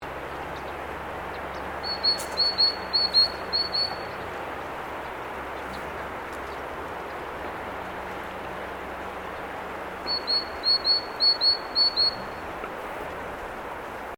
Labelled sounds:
Green-backed Tit (Parus monticolus)
- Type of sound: song
- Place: Dirang, Arunachal Pradesh, India
- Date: 2009-02-12